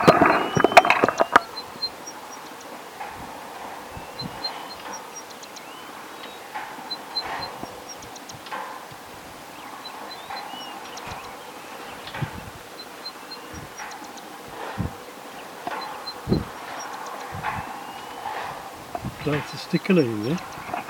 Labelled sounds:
Cloud Cisticola (Cisticola textrix)
- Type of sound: flight call
- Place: Umsobomvu Local Municipality, Bo-Karoo, Northern Cape, South Africa
- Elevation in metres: 1300
- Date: 2019-11-22 07:30